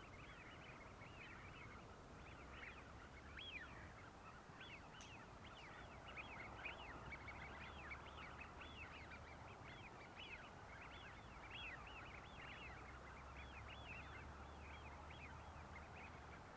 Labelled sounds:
Eurasian Wigeon (Mareca penelope)
- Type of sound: call